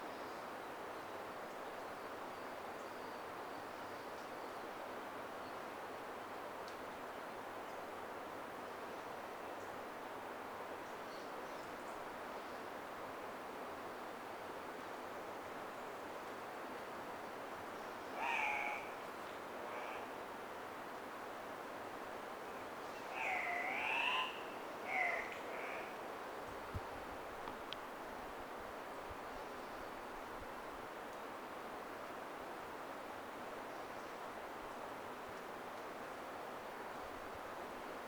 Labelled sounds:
Andean Cock-of-the-rock (Rupicola peruvianus)
- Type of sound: song